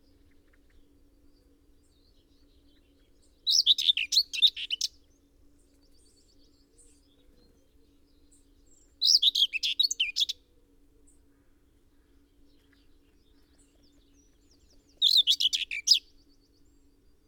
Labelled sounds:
Common Whitethroat (Curruca communis)
- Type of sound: song